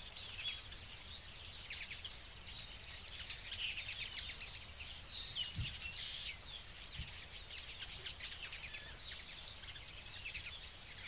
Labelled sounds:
Common Linnet (Linaria cannabina)